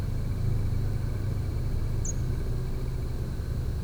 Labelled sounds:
American Redstart (Setophaga ruticilla)
- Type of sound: nocturnal flight call
- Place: Township Of Cavan Monaghan (near Millbrook), Peterborough County, Ontario, Canada
- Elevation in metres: 260
- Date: 2022-09-02 03:30
- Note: Type "D" call, 75 ms, Millbrook NFC Station